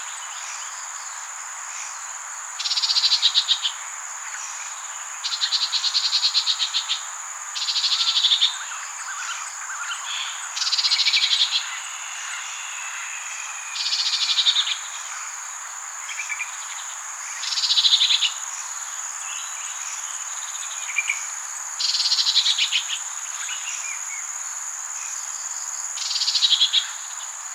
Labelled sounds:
Common Iora (Aegithina tiphia)
- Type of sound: song